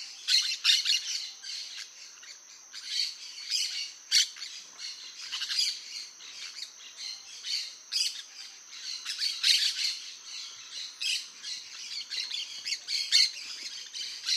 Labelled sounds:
Orange-chinned Parakeet (Brotogeris jugularis)